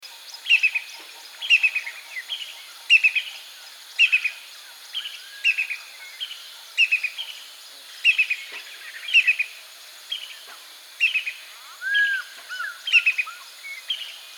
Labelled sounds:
Brown-hooded Kingfisher (Halcyon albiventris)
- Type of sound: song
- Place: Liwonde Safari Camp, Machinga, Southern Region, Malawi
- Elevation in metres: 480
- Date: 2015-12-05 13:55